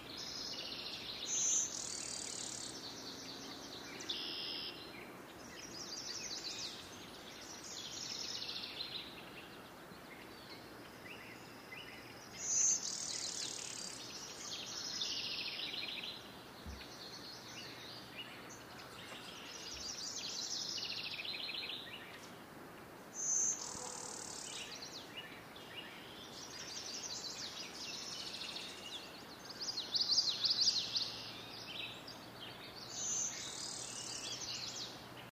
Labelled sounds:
Blue-winged Warbler (Vermivora cyanoptera)
- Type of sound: song